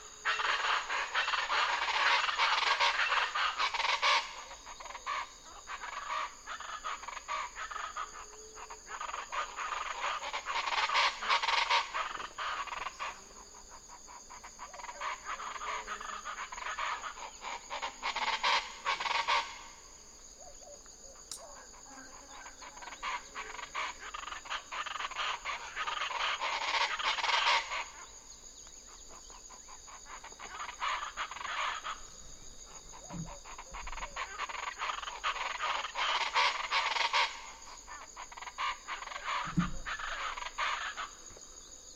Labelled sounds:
West Mexican Chachalaca (Ortalis poliocephala)
- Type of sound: song